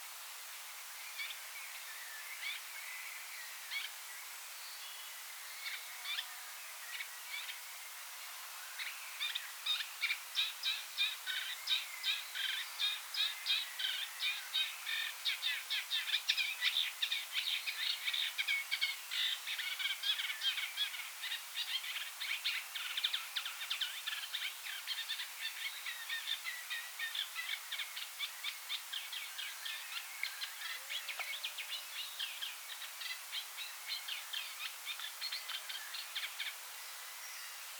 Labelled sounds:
Eurasian Reed Warbler (Acrocephalus scirpaceus)